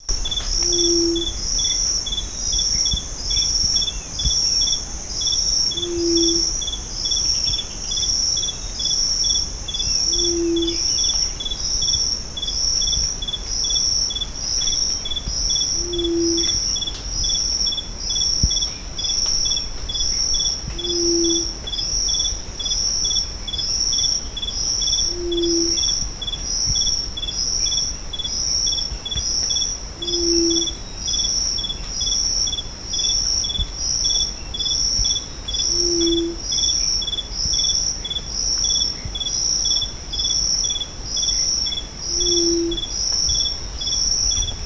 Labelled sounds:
White-throated Quail-Dove (Zentrygon frenata)
- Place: PNN Tatamá - Cerro Montezuma, Colombia
- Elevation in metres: 1300
- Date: 2023-06-16 10:00